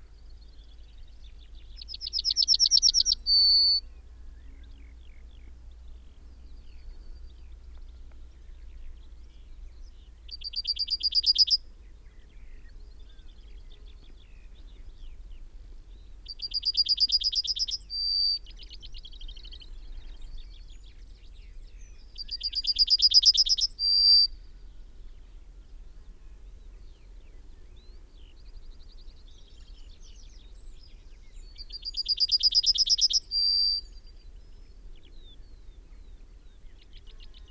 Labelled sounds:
Yellowhammer (Emberiza citrinella)
- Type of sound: song